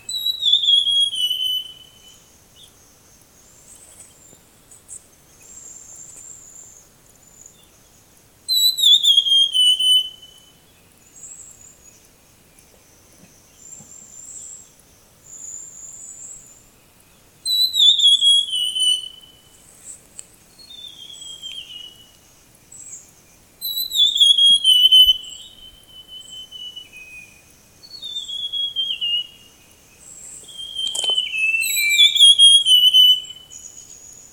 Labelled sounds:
Beautiful Sibia (Heterophasia pulchella)
- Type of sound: song
- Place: Baoshan Shi, Yunnan Sheng, China
- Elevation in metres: 1800
- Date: 2020-01-10 12:00